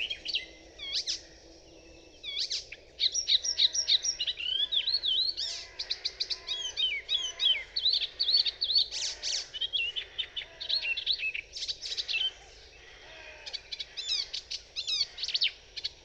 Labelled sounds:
Icterine Warbler (Hippolais icterina)
- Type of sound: song